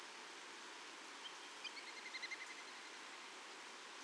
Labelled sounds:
Little Grebe (Tachybaptus ruficollis)
- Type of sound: nocturnal flight call
- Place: Théville, Manche, Normandie, France
- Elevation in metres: 70
- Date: 2020-04-21 23:30